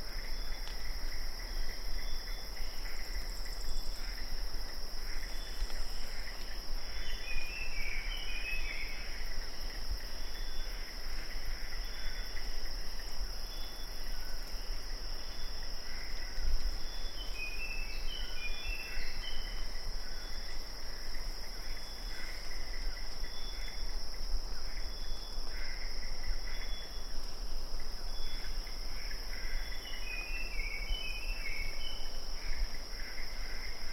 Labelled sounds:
Abyssinian Ground Thrush (Geokichla piaggiae)
- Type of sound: Song